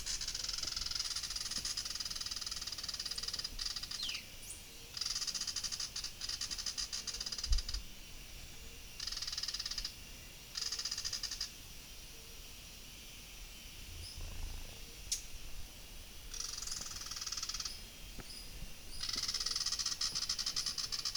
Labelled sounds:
Bay Wren (Cantorchilus nigricapillus)
- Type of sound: call